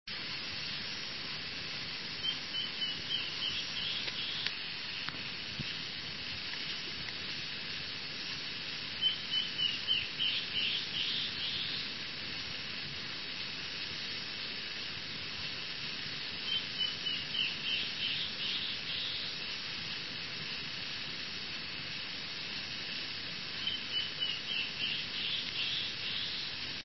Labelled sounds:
Peruvian Warbling Antbird (Hypocnemis peruviana)
- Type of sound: song
- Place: Novo Airão, State of Amazonas, Brazil
- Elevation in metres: 30
- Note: ID based on location. WPV